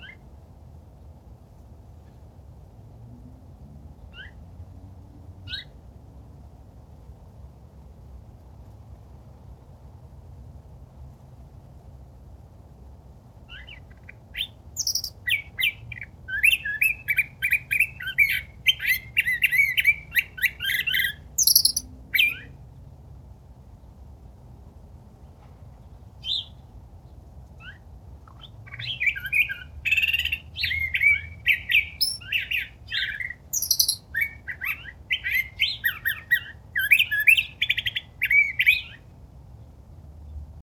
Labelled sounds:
Curve-billed Thrasher (Toxostoma curvirostre)
- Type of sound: song